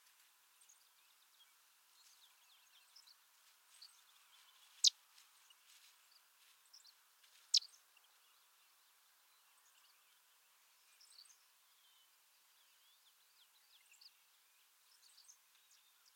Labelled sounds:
Sedge Wren (Cistothorus stellaris)